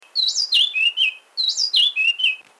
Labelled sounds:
Grey-breasted Wood Wren (Henicorhina leucophrys)
- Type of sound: song
- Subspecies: leucophrys
- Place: Estacion Cientifica San Franscisco, Ecuador
- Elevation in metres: 1900
- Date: 2006-10-10